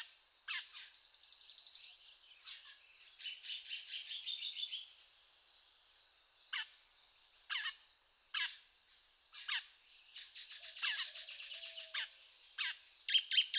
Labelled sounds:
White-throated Towhee (Melozone albicollis)